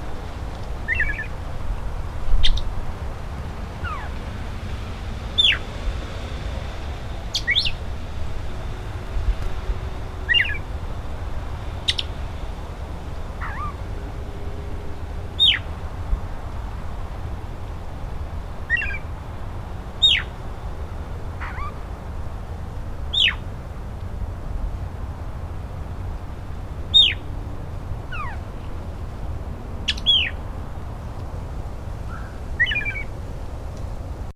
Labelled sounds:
Blue Mockingbird (Melanotis caerulescens)
- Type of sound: song with mimicry